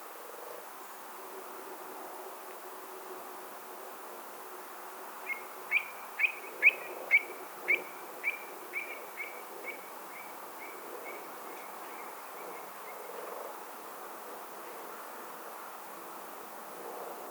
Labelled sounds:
Pied Avocet (Recurvirostra avosetta)
- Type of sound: flight call, nocturnal flight call
- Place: Ida Gerhard, Netherlands
- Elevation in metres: 10
- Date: 2022-04-08 21:44